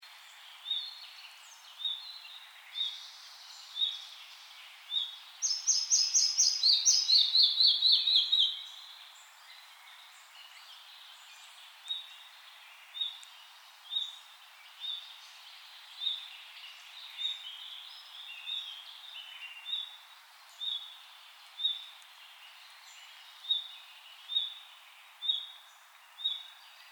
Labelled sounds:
Red-breasted Flycatcher (Ficedula parva)
- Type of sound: call, song
- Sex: male
- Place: Iłowo-Osada (near Gmina Iłowo-Osada), Działdowo County, Warmińsko-mazurskie, Poland
- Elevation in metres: 190
- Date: 2013-05-30 07:00
- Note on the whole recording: Habitat: deciduous forest